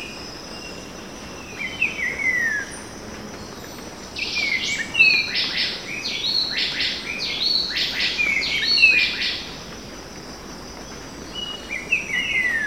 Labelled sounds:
Slate-colored Grosbeak (Saltator grossus)
- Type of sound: song